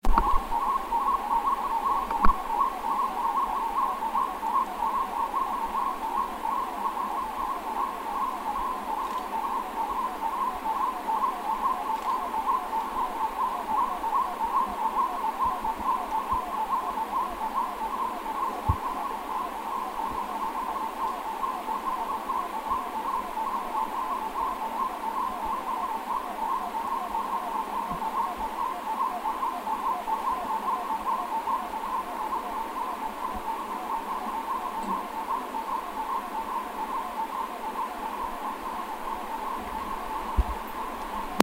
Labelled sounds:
Spot-winged Wood Quail (Odontophorus capueira)
- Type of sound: song
- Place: Itararé, São Paulo, Brazil
- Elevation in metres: 750
- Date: 2011-09-02 18:00
- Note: FNJV 29563 - Casa da Floresta